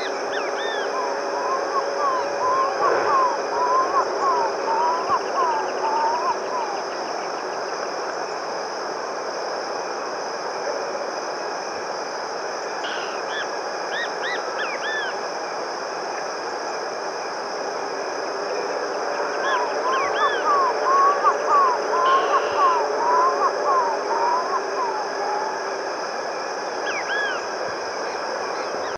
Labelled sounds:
Giant Snipe (Gallinago undulata)
- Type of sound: roding